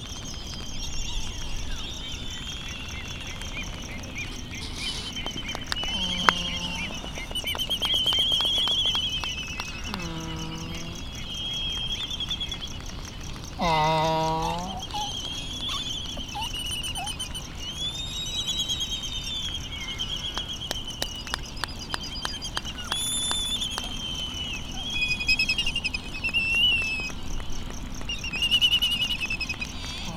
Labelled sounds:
Laysan Albatross (Phoebastria immutabilis)